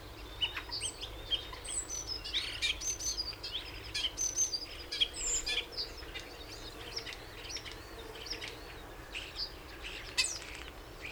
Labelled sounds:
Common Starling (Sturnus vulgaris)
- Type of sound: song